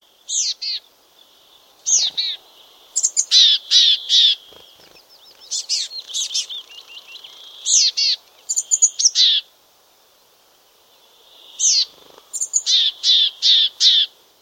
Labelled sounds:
Grey-headed Chickadee (Poecile cinctus)
- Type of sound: call
- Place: Piesjänkä, Utsjoki, Lapland, Finland
- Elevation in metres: 340
- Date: 2009-07-01 07:00